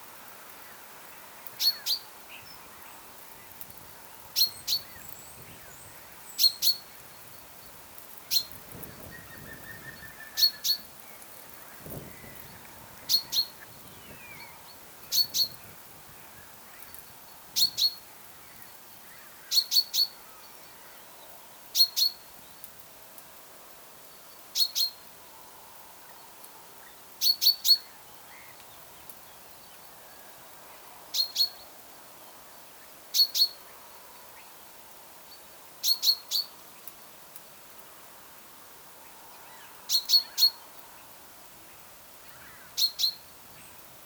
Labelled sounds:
Common Chaffinch (Fringilla coelebs)